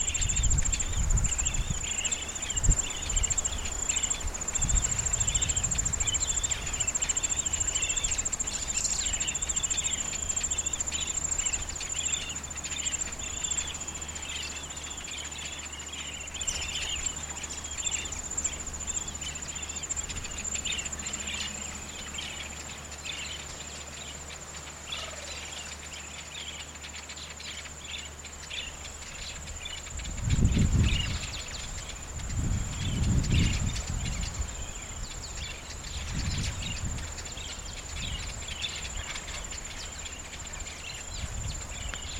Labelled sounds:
White-throated Bee-eater (Merops albicollis)